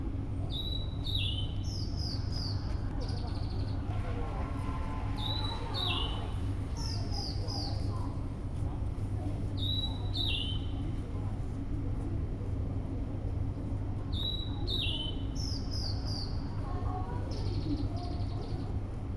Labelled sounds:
Steere's Liocichla (Liocichla steerii)
- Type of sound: duet
- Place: Sun-Link-Sea Forest and Nature Resort, Zhushan Township, Nantou County, Taiwan
- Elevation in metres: 1800
- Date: 2023-10-14 17:00